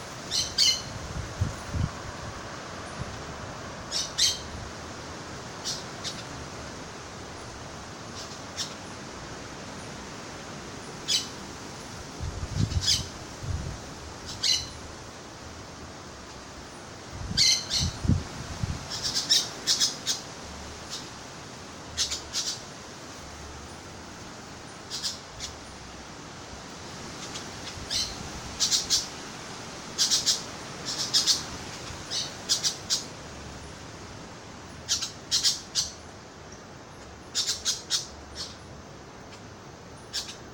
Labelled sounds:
Orange-chinned Parakeet (Brotogeris jugularis)